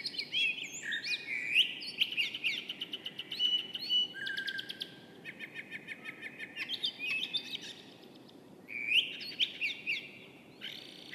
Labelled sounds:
Chinese Blackbird (Turdus mandarinus)